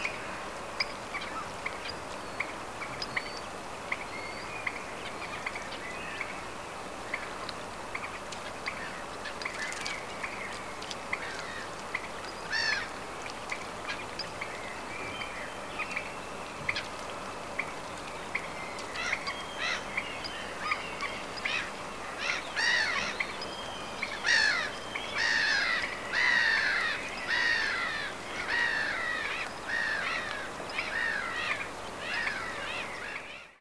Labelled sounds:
Common Moorhen (Gallinula chloropus)
- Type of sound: alarm call